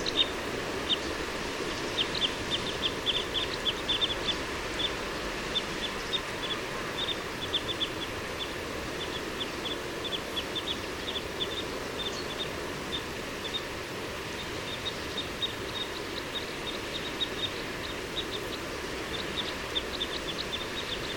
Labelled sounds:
Parrot Crossbill (Loxia pytyopsittacus)
- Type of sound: flight call